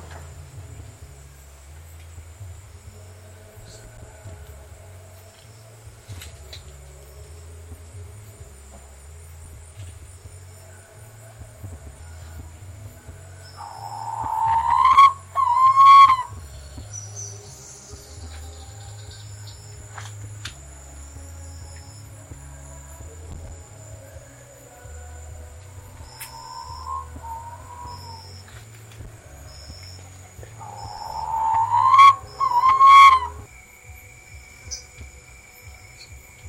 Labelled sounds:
North Moluccan Pitta (Erythropitta rufiventris)
- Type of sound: song